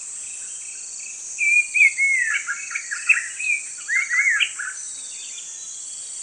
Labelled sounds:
Abbott's Babbler (Malacocincla abbotti)
- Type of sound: song
- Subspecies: williamsoni
- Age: adult
- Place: Tmat Boey, Preah Vihear Province, Cambodia
- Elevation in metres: 70
- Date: 2016-03-25 09:00